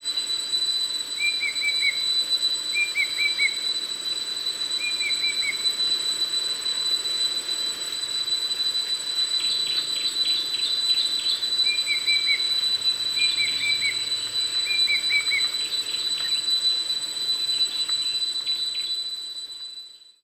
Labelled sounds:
Banded Bay Cuckoo (Cacomantis sonneratii)
- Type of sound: song
- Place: Cat Tien National Park, Cochinchina, Vietnam
- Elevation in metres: 70
- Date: 2013-01-01 09:53